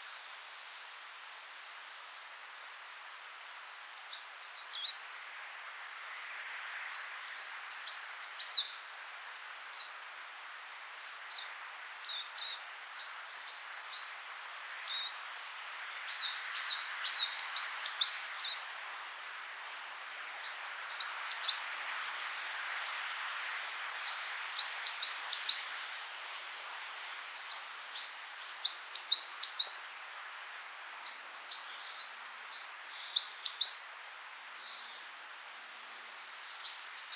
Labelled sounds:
Coal Tit (Periparus ater)